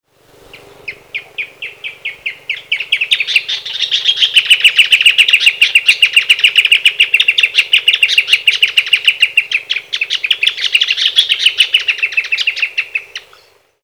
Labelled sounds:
Band-tailed Hornero (Furnarius figulus)
- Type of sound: duet, song
- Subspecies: pileatus
- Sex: female, male
- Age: adult
- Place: Careiro da Várzea, Amazonas, Brazil
- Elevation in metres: 20
- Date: 2021-05-09 09:31
- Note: Couple flew into a deep várzea forest near one of the affluent rivers of the Solimões the Curari Grande "paranã" (river island rivers). It was near an open area, responding very well to playback. The dark crown + evident eyebrow combination identifies this subspecies